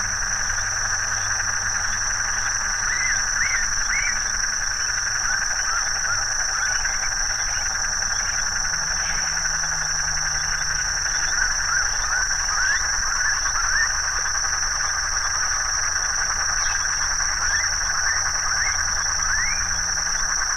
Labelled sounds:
Greater Ani (Crotophaga major)
- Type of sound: call